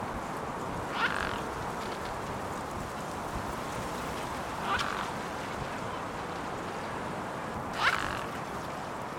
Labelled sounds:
Mute Swan (Cygnus olor)
- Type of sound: call
- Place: Miniac-Morvan, Ille-et-Vilaine, Bretagne, France
- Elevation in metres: 0
- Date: 2021-12-10 11:30